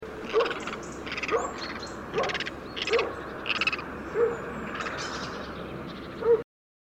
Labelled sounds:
Great Egret (Ardea alba)
- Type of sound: flight call
- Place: Creys-Mépieu, Isère, Auvergne-Rhône-Alpes, France
- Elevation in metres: 240
- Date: 2018-10-06 09:00